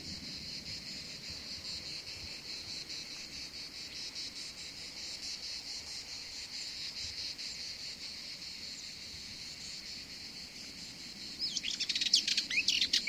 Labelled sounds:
Sardinian Warbler (Curruca melanocephala)
- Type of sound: song